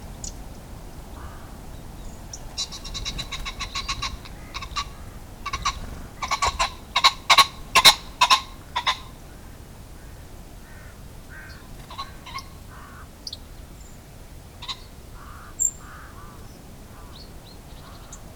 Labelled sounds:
Common Pheasant (Phasianus colchicus)
- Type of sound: call, flight call
- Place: Ryedale District (near Helperthorpe), North Yorkshire, England, United Kingdom
- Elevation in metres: 80
- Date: 2014-11-02 07:11
- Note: Pheasant flight call ... not filtered ... open lavalier mics fixed to bush